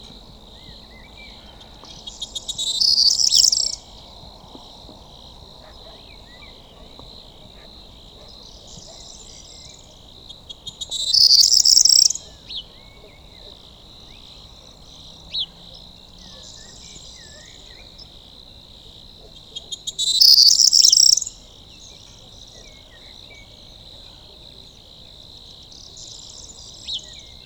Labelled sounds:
Corn Bunting (Emberiza calandra)
- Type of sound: song